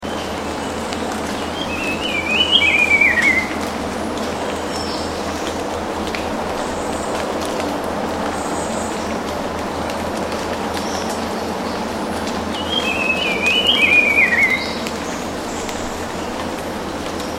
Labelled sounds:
Flame-templed Babbler (Dasycrotapha speciosa)
- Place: Mt Kanla-on, Negros, Philippines
- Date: 2009-04-29 12:00